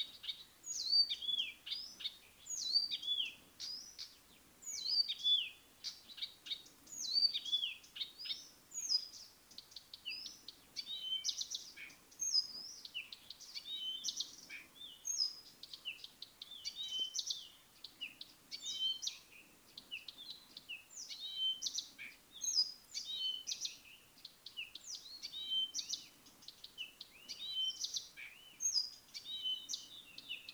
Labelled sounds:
Blyth's Reed Warbler (Acrocephalus dumetorum)
- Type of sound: song